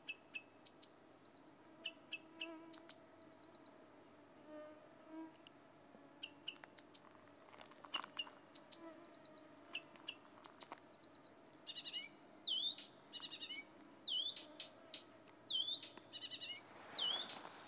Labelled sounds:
Blyth's Reed Warbler (Acrocephalus dumetorum)
- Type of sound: song